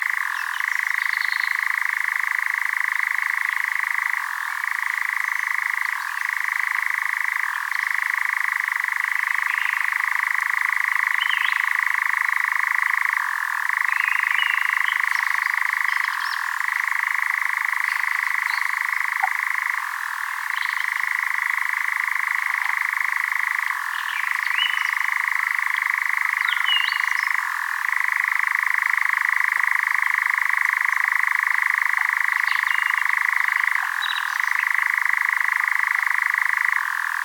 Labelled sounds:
European Nightjar (Caprimulgus europaeus)
- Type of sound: song
- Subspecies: europaeus
- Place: Nemunas Delta area, Lithuania
- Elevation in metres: 0
- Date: 2015-05-21 22:23
- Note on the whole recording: very long strophe of song, very beginning is missing, but recorded part is 2:13 mins without break